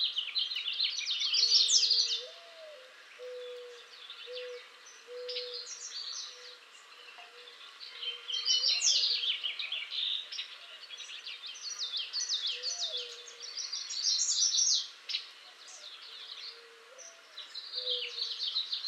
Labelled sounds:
American Yellow Warbler (Setophaga aestiva)
- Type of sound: song